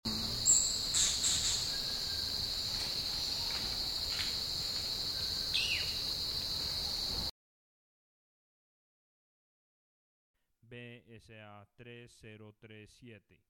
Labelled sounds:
Golden-headed Manakin (Ceratopipra erythrocephala)
- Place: PNN Chiribiquete, cuñaré, Colombia
- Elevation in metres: 350
- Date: 2000-01-11